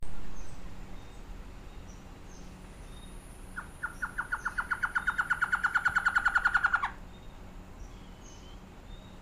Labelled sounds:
Black-headed Trogon (Trogon melanocephalus)
- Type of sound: song
- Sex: male
- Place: Tarcoles, Puntarenas Province, Costa Rica
- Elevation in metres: 10
- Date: 2017-02-02 16:00